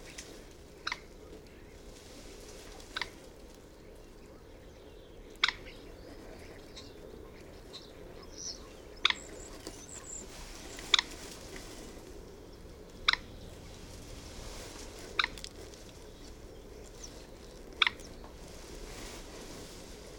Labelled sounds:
Common Moorhen (Gallinula chloropus)
- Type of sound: alarm call